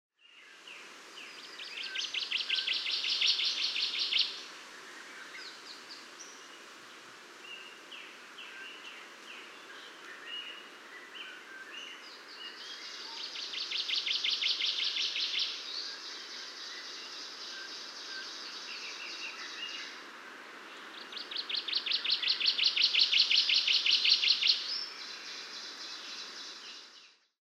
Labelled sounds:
Evergreen Forest Warbler (Bradypterus lopezi)